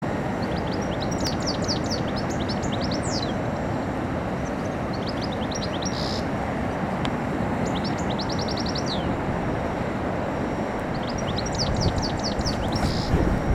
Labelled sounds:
European Goldfinch (Carduelis carduelis)
- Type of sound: song
- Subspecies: brevirostris
- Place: Astara, Azerbaijan
- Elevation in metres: -30
- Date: 2019-04-19 07:00